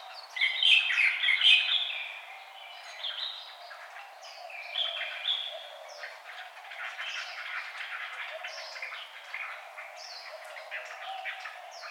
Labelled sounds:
Swinhoe's White-eye (Zosterops simplex)
- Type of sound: dawn song